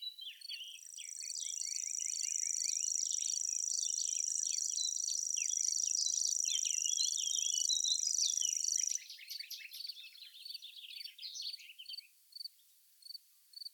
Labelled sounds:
Common Grasshopper Warbler (Locustella naevia)
- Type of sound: song